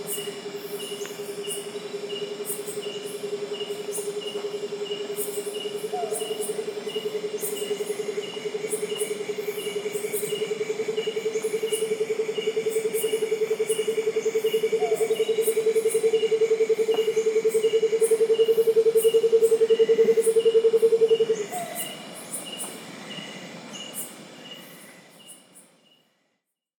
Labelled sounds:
White-fronted Scops Owl (Otus sagittatus)
- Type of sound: song